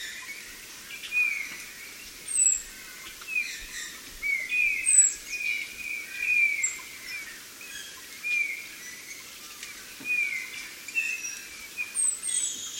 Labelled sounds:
Eurasian Bullfinch (Pyrrhula pyrrhula)
- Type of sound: call, song
- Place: Straumsbukta SNI, Norway
- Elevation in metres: 10
- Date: 2014-03-02 13:30
- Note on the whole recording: H6 and Telinga stereo. Bird sitting in spruce